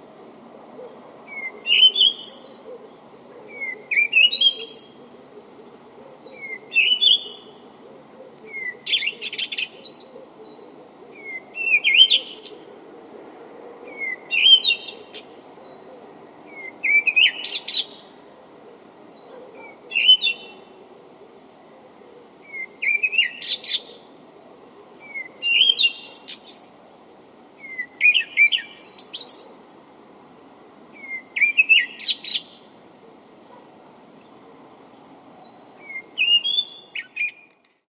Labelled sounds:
Cape Robin-Chat (Cossypha caffra)
- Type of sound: song